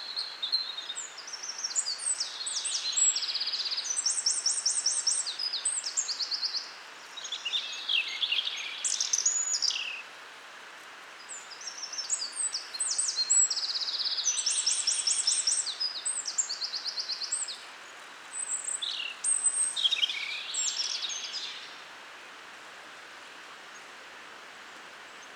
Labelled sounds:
Eurasian Wren (Troglodytes troglodytes)
- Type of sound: song